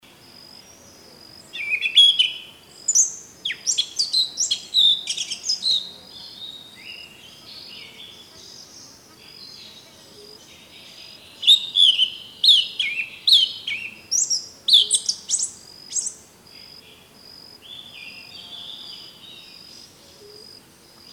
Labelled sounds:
Yellow-legged Thrush (Turdus flavipes)
- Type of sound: song
- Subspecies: venezuelensis
- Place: Magdalena: San Lorenzo ridge, Sierra Nevada de Santa Marta, Colombia
- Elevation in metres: 1800
- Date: 2007-02-08 09:25